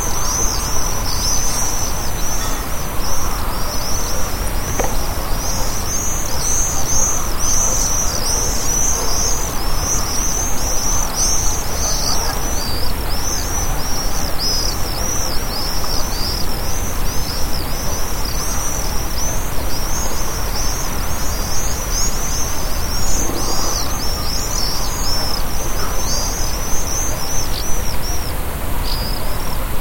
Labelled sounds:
Common Swift (Apus apus)
- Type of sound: song